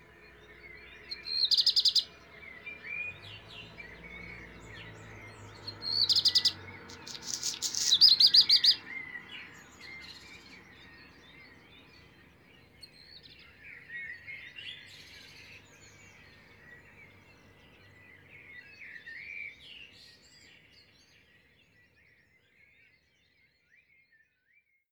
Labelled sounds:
Black Redstart (Phoenicurus ochruros)
- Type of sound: song